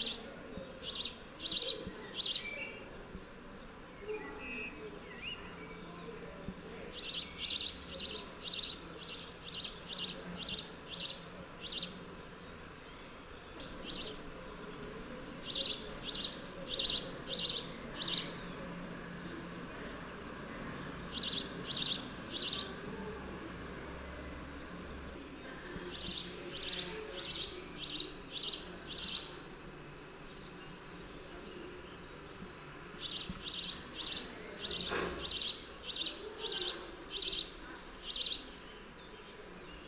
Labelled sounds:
Italian Sparrow (Passer italiae)
- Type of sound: song